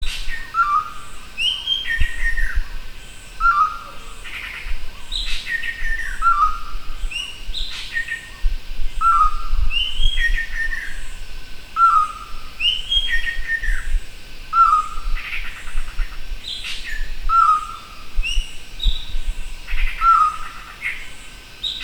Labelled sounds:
Crow-billed Drongo (Dicrurus annectens)
- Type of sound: call
- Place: Ba Vi National Park, Vietnam
- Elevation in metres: 900
- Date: 2010-06-16